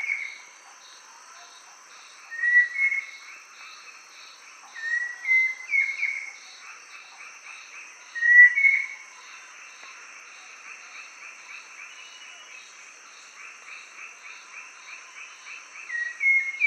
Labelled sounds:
Hook-billed Kingfisher (Melidora macrorrhina)
- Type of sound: song